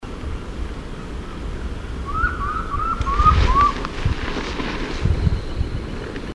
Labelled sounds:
Rufous-bellied Nighthawk (Lurocalis rufiventris)
- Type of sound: song
- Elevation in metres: 2100
- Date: 1991-08-23 5:48